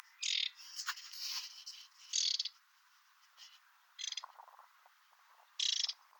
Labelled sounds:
Moltoni's Warbler (Curruca subalpina)
- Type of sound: call
- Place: Gruissan, Aude, Occitanie, France
- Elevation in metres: 20
- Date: 2019-04-24 13:30